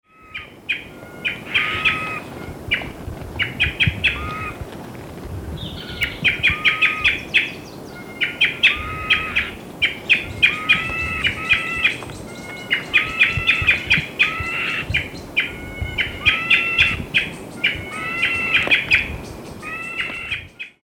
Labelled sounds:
Glossy-black Thrush (Turdus serranus)
- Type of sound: alarm call
- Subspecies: fuscobrunneus
- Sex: male
- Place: Carchi: Chilma, Ecuador
- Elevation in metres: 2135
- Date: 2002-04-29 06:45